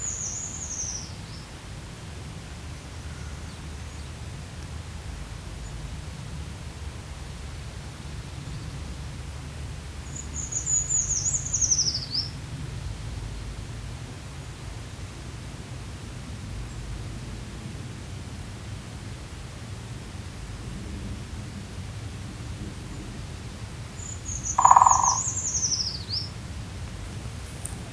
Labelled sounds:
Eurasian Treecreeper (Certhia familiaris)
- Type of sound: song
- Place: Neu-Ulm (near Vöhringen), Schwaben, Bayern, Germany
- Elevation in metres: 500
- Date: 2020-02-16 15:15